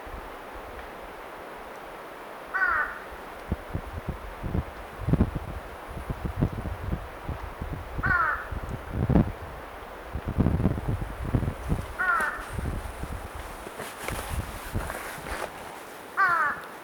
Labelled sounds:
Large-billed Crow (Corvus macrorhynchos)
- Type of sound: call